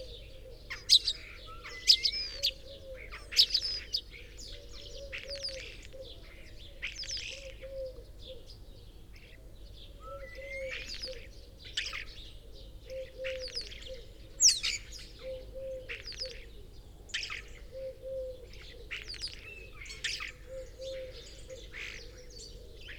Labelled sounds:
Common Starling (Sturnus vulgaris)